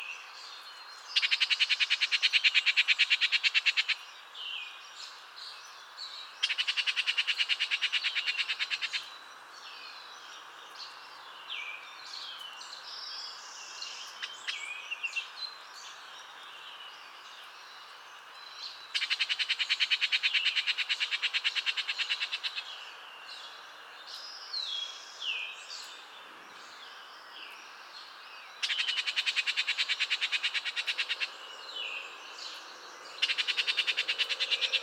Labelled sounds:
Black-backed Oriole (Icterus abeillei)
- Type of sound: call
- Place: Lomas de Bezares Miguel Hidalgo Mexico city, Mexico
- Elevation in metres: 2500
- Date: 2021-05-16 06:30
- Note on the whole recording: wildtronics mon amplified tascam dr05 by season and place it must be I. abeillei